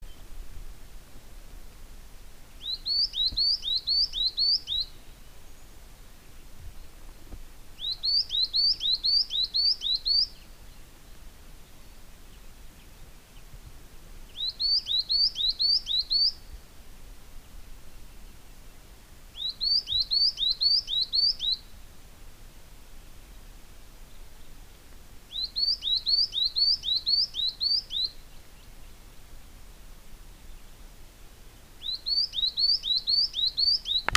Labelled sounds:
Coal Tit (Periparus ater)
- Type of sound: song
- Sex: male
- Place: Mirador de Juan León, Sierra de Segura, Jaén, Andalucía, Spain
- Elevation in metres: 1700
- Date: 2020-02-03 17:00